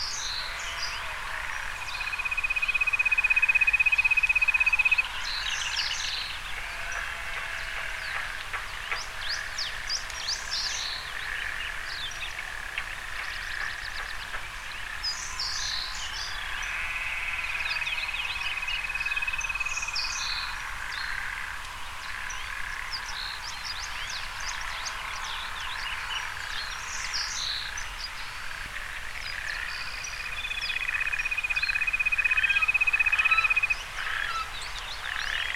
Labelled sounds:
Spotted Nothura (Nothura maculosa)
- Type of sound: song
- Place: Aparados da Serra, Rio Grande do Sul, Brazil
- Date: 2005-08-04 07:00
- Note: ID certainty 100%. (Archiv. tape 380 side A track 10 seq. A)